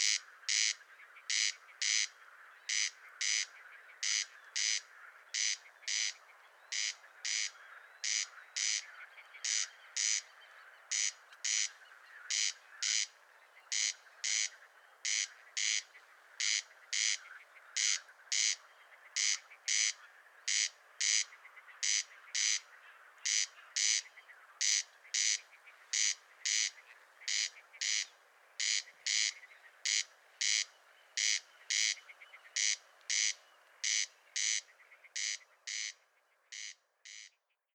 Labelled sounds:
Corn Crake (Crex crex)
- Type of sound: song